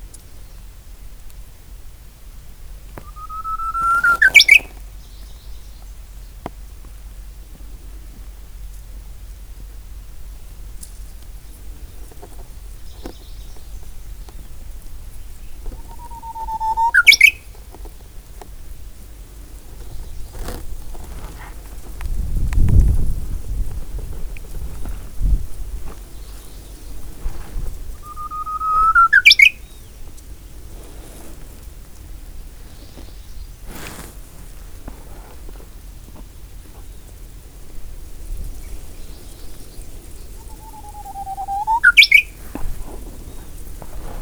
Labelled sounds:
Manchurian Bush Warbler (Horornis canturians)
- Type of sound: song